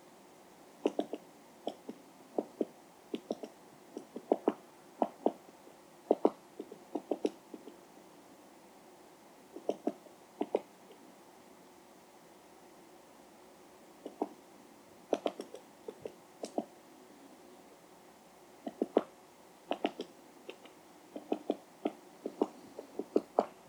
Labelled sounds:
Great Spotted Woodpecker (Dendrocopos major)
- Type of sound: drumming